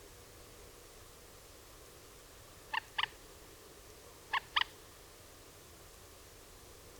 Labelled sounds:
Common Moorhen (Gallinula chloropus)
- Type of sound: nocturnal flight call
- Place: Tjele, Viborg Municipality, Central Denmark Region, Denmark
- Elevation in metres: 10
- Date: 2023-07-09 02:00